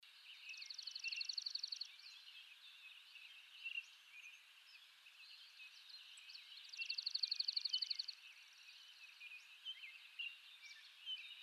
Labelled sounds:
Dark-eyed Junco (Junco hyemalis)
- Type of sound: song
- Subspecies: caniceps
- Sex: male
- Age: adult
- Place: Provo River Valley, Wasatch County, Utah, United States
- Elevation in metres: 2400
- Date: 2018-06-17 04:52
- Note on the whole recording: singing a rather low volume song from the top of a 3m pine sapling in a meadow; it had been singing more strongly; Shady Dell CG